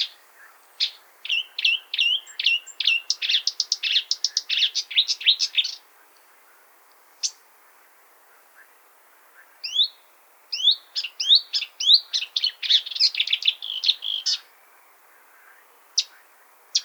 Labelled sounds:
Marsh Warbler (Acrocephalus palustris)